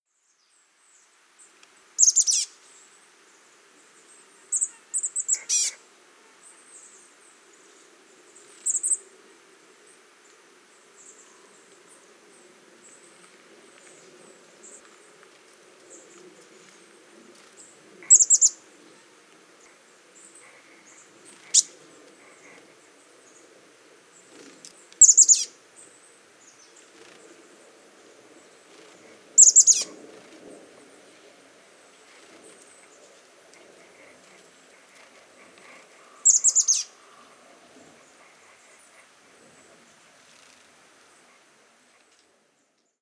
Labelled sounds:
Chestnut-backed Chickadee (Poecile rufescens)
- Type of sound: call
- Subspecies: rufescens
- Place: Boulder Creek Campground, Olympic National Park, Washington, United States
- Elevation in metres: 700
- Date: 2015-08-12 13:00